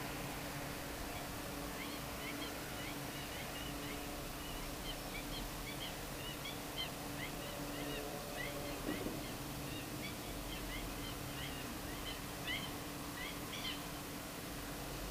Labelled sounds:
Black-winged Stilt (Himantopus himantopus)
- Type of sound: call, flight call, nocturnal flight call
- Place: Rochefort, Charente-Maritime, Nouvelle-Aquitaine, France
- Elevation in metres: 10
- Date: 2024-03-24 20:30